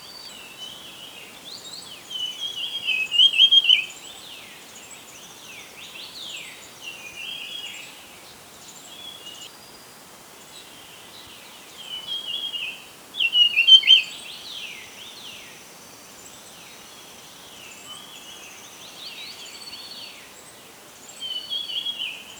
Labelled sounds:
Dusky Fulvetta (Schoeniparus brunneus)
- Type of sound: song
- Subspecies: brunnea
- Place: Xitou Education Area, Lugu Township, Nantou County, Taiwan Province, Taiwan
- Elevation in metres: 1100
- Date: 1983-03-30 08:15
- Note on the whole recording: Two birds in conifer forest with dense undergrowth